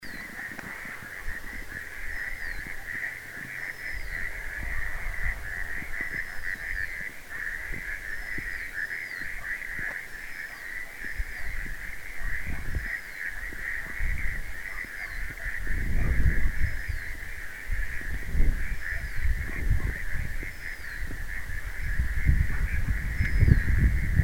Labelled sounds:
Band-winged Nightjar (Systellura longirostris)
- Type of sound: song
- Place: Patio de Brujas, Ráquira, Boyacá, Colombia
- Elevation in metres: 2400
- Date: 2018-01-29 18:58